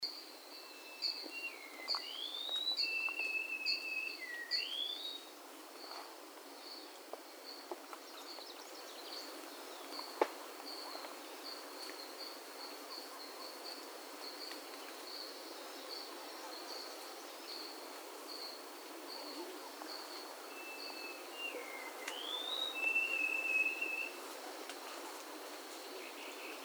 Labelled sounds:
Forest Rock Thrush (Monticola sharpei)
- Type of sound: song
- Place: Vohiparara trail, Ranomafana NP, Fianarantsoa Prov., Madagascar
- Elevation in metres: 1300
- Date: 2008-11-20 08:50
- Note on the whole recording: Response to playback. Same individual as other cut